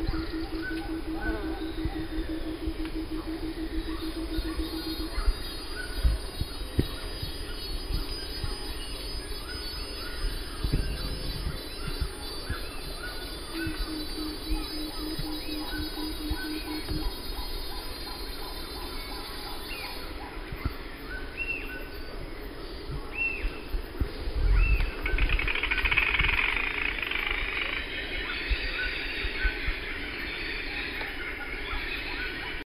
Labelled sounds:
Black-girdled Barbet (Capito dayi)